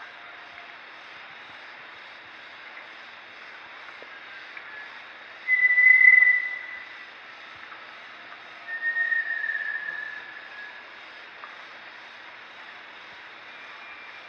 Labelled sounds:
Little Tinamou (Crypturellus soui)
- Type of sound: call